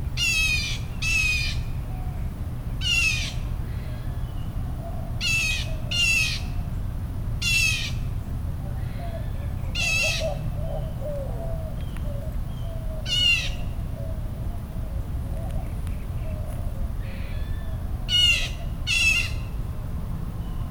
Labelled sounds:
Blue Jay (Cyanocitta cristata)
- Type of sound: song